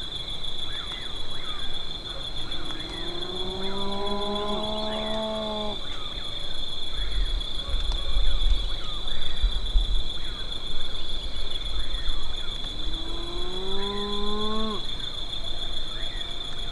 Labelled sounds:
Rufescent Tiger Heron (Tigrisoma lineatum)
- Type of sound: moan